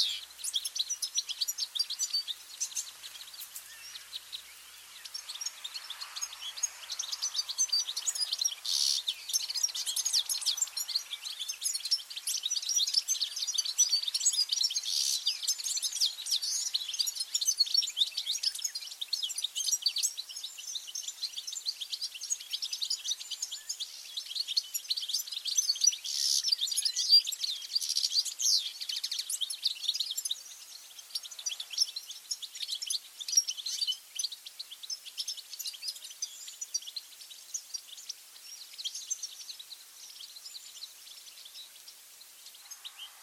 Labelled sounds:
European Goldfinch (Carduelis carduelis)